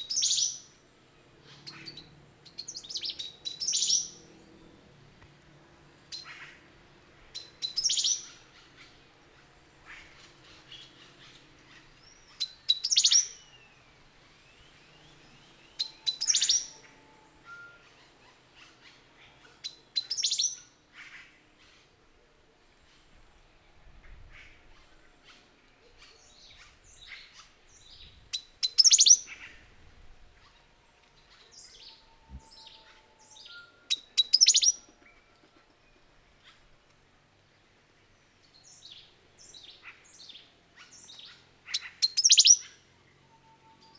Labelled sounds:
Cabanis's Wren (Cantorchilus modestus)
- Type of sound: song